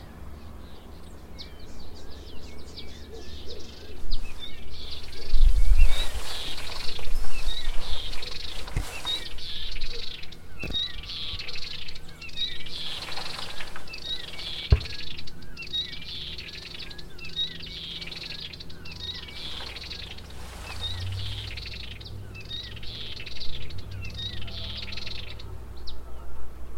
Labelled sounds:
Apolinar's Wren (Cistothorus apolinari)
- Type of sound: song
- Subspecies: apolinari
- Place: Vereda Hatolaguna, Lago de Tota (5.576, -72.898) - Aquitania, Boyacá, Colombia
- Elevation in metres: 3015
- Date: 2020-01-26 08:00